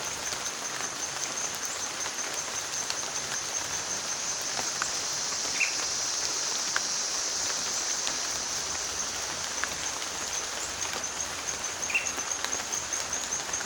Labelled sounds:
Black-faced Antthrush (Formicarius analis)
- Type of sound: song